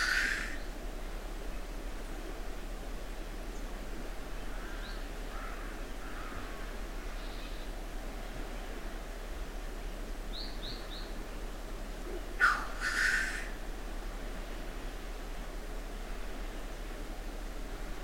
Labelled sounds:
Black Grouse (Lyrurus tetrix)